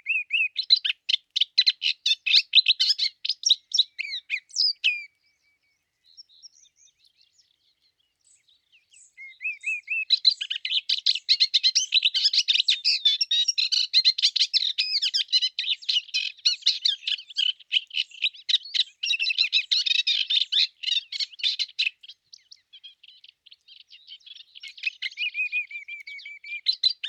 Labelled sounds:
Moustached Warbler (Acrocephalus melanopogon)
- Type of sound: song